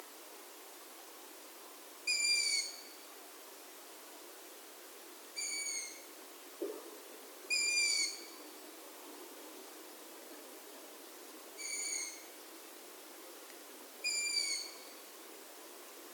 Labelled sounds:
Long-eared Owl (Asio otus)
- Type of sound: begging call, call
- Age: juvenile
- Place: Barnim (near Werneuchen), Brandenburg, Germany
- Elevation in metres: 70
- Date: 2022-06-22 00:30
- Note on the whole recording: Recording: Only Noise Reduction and High Pass Filter. Birds: At least 2 juvenile Long-eared Owls calling, came closer while recording. Both were able to fly. No calls of adult Owls. The young birds were associated to each other. One bird seen in car light, sitting on a branch of a tree in 10 m distance